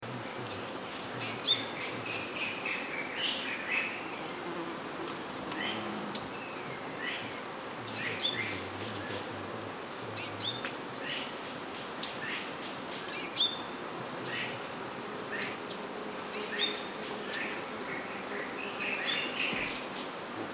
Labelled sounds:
Collared Sunbird (Hedydipna collaris)
- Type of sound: call
- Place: Gwassi Hills, Kenya
- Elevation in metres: 2100
- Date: 2017-03-27 10:00